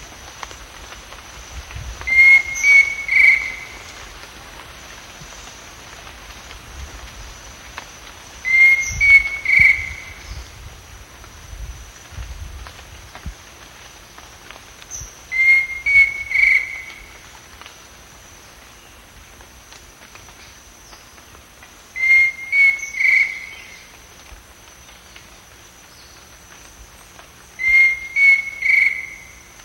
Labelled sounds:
Pheasant Cuckoo (Dromococcyx phasianellus)
- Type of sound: song